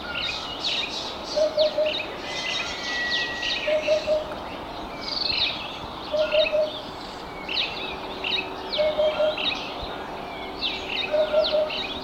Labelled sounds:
African Hoopoe (Upupa africana)
- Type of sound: call
- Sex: male
- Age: adult
- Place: Fleurdal, Bloemfontein, Free State, South Africa
- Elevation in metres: 1400
- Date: 2020-11-04 05:30